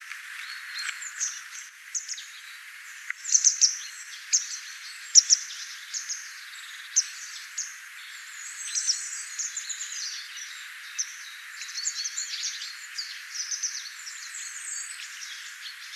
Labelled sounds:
White Wagtail (Motacilla alba)
- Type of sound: flight call
- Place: Augsburg, Lech km 47, 0--km 50, 4, Germany
- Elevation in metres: 500
- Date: 2014-09-30 08:00
- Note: • at riverside of 'Lech'